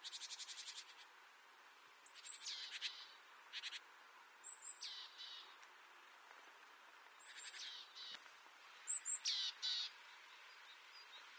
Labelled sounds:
Willow Tit (Poecile montanus)